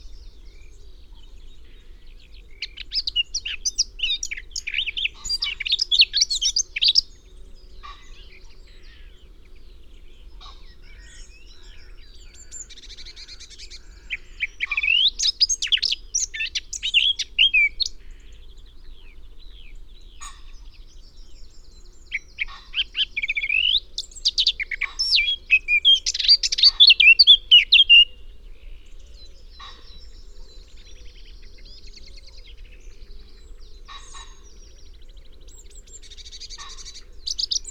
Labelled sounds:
Eurasian Blackcap (Sylvia atricapilla)
- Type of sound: song
- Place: Ryedale District (near Helperthorpe), North Yorkshire, England, United Kingdom
- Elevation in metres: 80
- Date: 2010-07-03 05:34